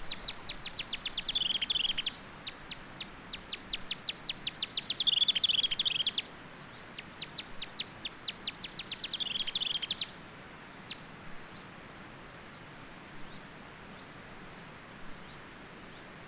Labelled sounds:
Buff-winged Cinclodes (Cinclodes fuscus)
- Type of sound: song